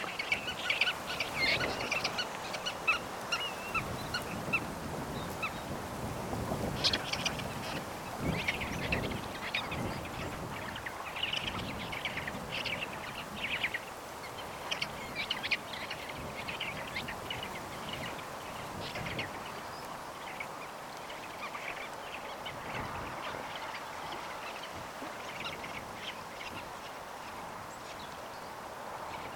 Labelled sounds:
Ruddy Turnstone (Arenaria interpres)
- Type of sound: call, flight call
- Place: Port du Pavé (near Charron), Charente-Maritime, Nouvelle-Aquitaine, France
- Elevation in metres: 0
- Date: 2021-10-27 14:30